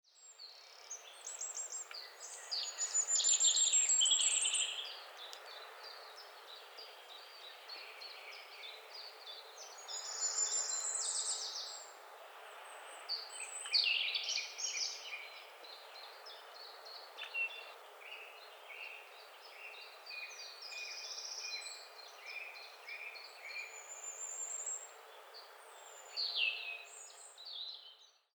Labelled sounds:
Common Firecrest (Regulus ignicapilla)
- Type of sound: song
- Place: Gmina Iłowo-Osada (near Iłowo-Osada), działdowski, warmińsko-mazurskie, Poland
- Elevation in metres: 150
- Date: 2014-04-25 06:00